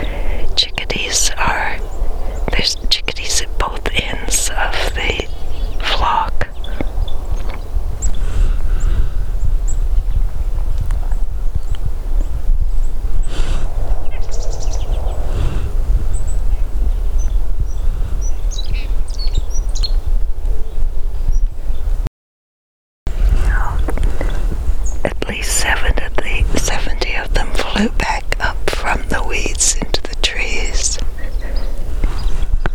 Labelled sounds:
American Tree Sparrow (Spizelloides arborea)